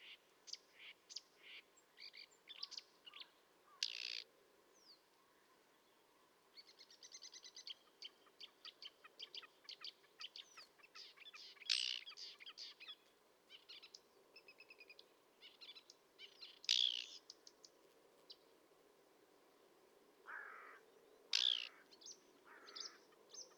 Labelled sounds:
Marsh Warbler (Acrocephalus palustris)
- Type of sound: alarm call